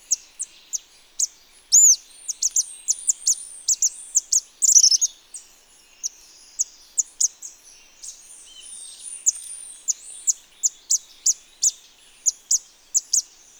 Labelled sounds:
Variegated Bristle Tyrant (Pogonotriccus poecilotis)
- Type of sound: dawn song